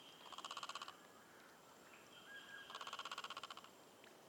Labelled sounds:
Great Egret (Ardea alba)
- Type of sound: call
- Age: adult
- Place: Singapore
- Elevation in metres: 10
- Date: 2023-02-10 07:30